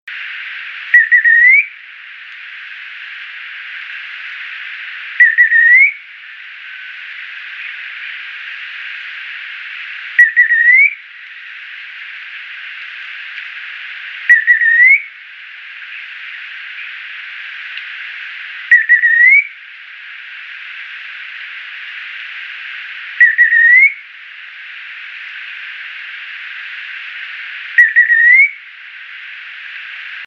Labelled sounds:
Watkins's Antpitta (Grallaria watkinsi)
- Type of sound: song
- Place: Sozoranga, Cantón Sozoranga, Loja, Ecuador
- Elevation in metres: 1500
- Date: 1998-03-26 00:00